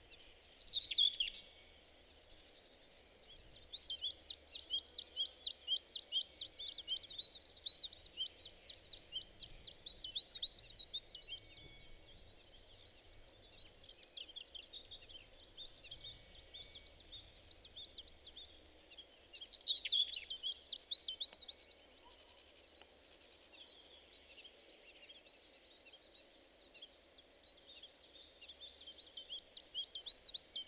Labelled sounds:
Lanceolated Warbler (Locustella lanceolata)
- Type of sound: song